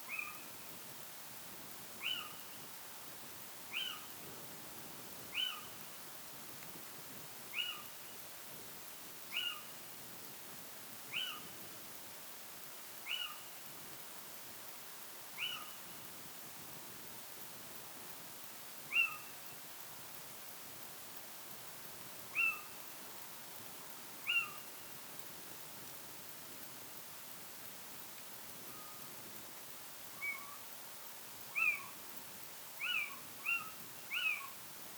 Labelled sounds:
Little Owl (Athene noctua)